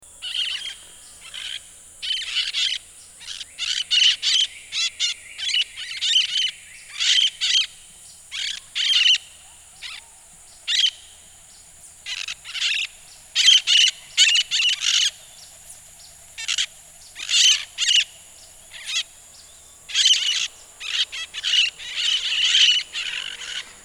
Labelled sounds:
Finsch's Parakeet (Psittacara finschi)
- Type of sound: call
- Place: Rincon, Puntarenas, Costa Rica
- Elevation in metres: 20
- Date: 2011-02-06 15:55
- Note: calls from a large flyover flock